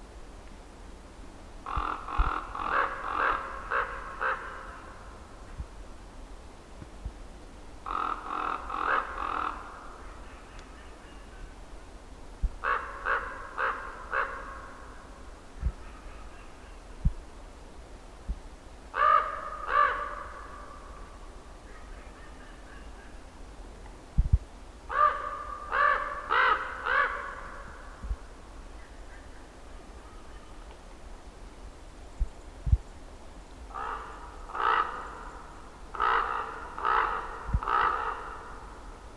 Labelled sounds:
Northern Raven (Corvus corax)
- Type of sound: pair vocalizations